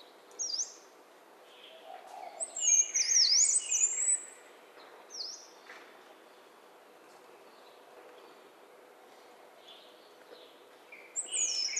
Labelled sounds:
Yellow-browed Warbler (Phylloscopus inornatus)